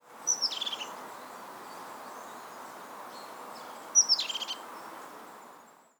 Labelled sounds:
European Crested Tit (Lophophanes cristatus)
- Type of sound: call
- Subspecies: weigoldi
- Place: Puerto de Navacerrada, Cercedilla, Comunidad de Madrid, Spain
- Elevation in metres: 1800
- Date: 2016-08-19 12:30